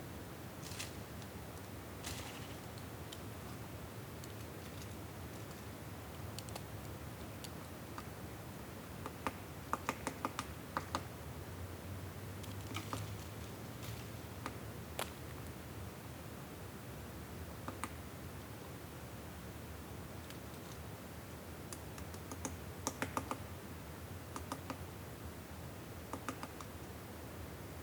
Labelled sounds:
Great Spotted Woodpecker (Dendrocopos major)
- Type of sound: foraging sound